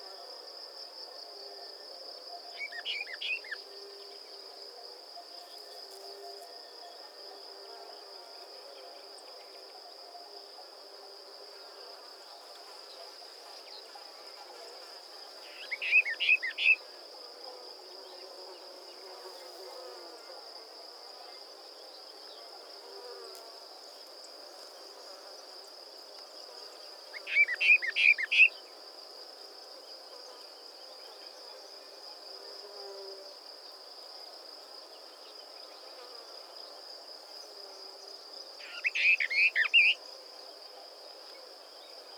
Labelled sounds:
Western Orphean Warbler (Curruca hortensis)
- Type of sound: song